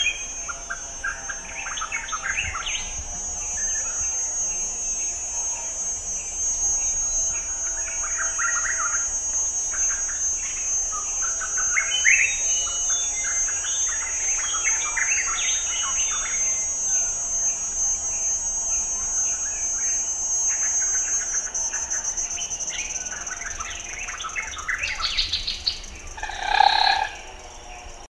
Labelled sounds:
Grey-headed Broadbill (Smithornis sharpei)
- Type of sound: song